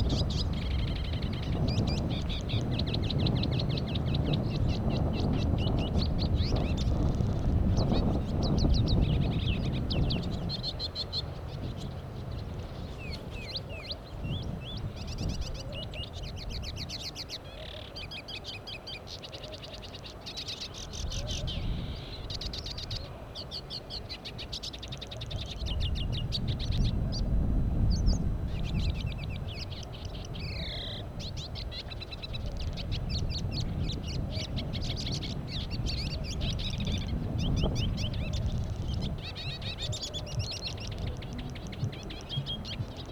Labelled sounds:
Ethiopian Swallow (Hirundo aethiopica)